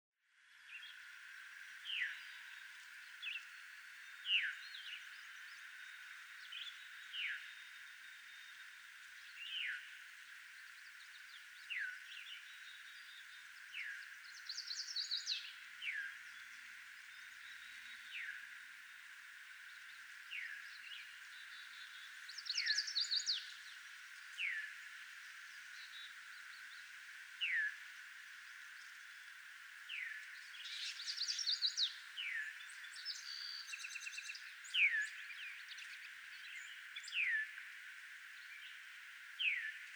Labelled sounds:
Veery (Catharus fuscescens)
- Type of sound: call
- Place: Hedbom Logging Rd (near Floodwood), Aitkin County, Minnesota, United States
- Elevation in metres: 380
- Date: 2011-05-27 11:20